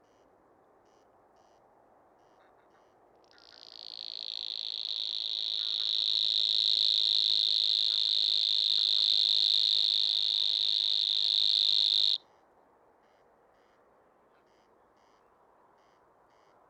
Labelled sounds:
Savi's Warbler (Locustella luscinioides)
- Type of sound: song